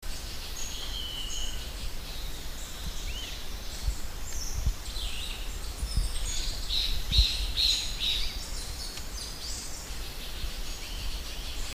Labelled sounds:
Pale-browed Treehunter (Cichlocolaptes leucophrus)
- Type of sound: song
- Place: RPPN Prima Luna, Nova Trento, Santa Catarina, Brazil
- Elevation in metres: 500
- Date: 2010-01-20